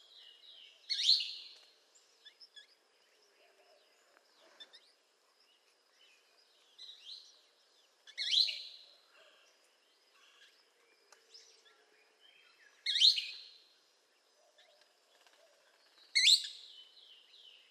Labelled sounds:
Thick-billed Kingbird (Tyrannus crassirostris)
- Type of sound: call